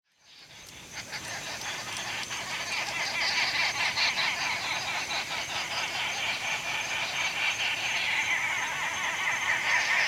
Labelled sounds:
Arrow-marked Babbler (Turdoides jardineii)
- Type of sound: call
- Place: Manyeleti Game Reserve, South Africa
- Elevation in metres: 360
- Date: 2023-08-29 17:00